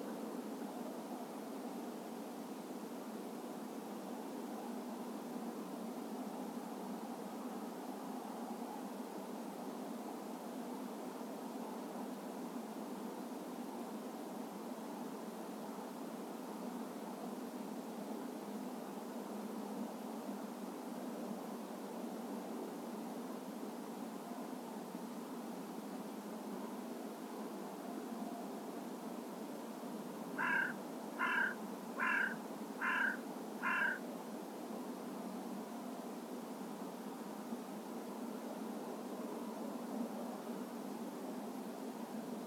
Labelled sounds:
Carrion Crow (Corvus corone)
- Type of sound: call